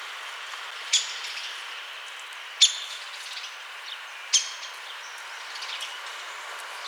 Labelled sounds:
Syrian Woodpecker (Dendrocopos syriacus)
- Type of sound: call
- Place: Okęcie Business Park 01 (near Warszawa), Warszawa, mazowieckie, Poland
- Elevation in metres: 110
- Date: 2019-03-24 07:00